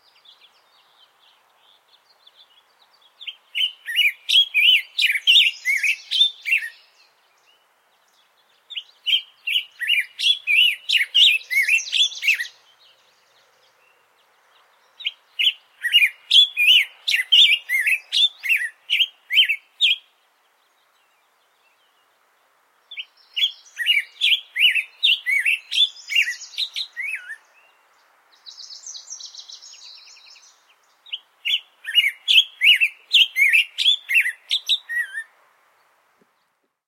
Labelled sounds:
Black-headed Grosbeak (Pheucticus melanocephalus)
- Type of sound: song